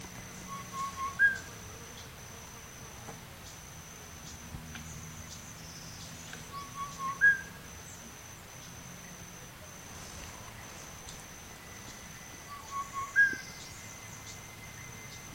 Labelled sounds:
Niceforo's Wren (Thryophilus nicefori)
- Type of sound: song
- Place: Soata, Cerca de la Quebrada Municipal, Santander, Colombia
- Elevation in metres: 1800
- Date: 2005-10-05 9:45
- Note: canto de juvenil